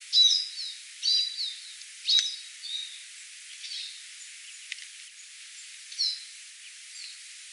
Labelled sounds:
Eurasian Siskin (Spinus spinus)
- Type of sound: call
- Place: Siebentischwald, Augsburg, Bavarian Swabia, Bavaria, Germany
- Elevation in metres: 500
- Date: 2014-10-25 09:30